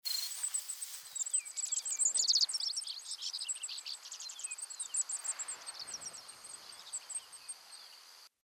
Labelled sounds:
Cassin's Sparrow (Peucaea cassinii)
- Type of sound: song, chatter song
- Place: Rodeo, Hidalgo County, New Mexico, United States
- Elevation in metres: 1200
- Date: 2011-07-30 08:46